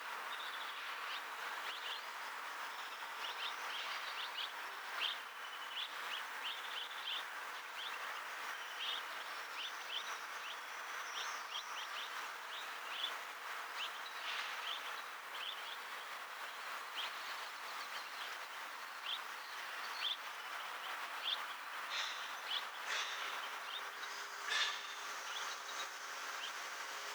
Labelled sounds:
Red-rumped Swallow (Cecropis daurica)
- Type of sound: flight call
- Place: Plaça Vila VNG - Catalunya, Spain
- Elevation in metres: 20
- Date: 2023-04-26 08:30
- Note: DayMig in the Catalan Coast